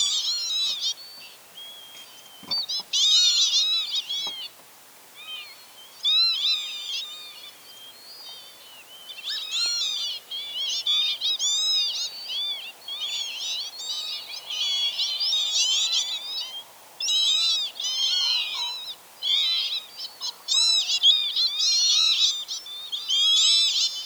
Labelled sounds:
Northern Lapwing (Vanellus vanellus)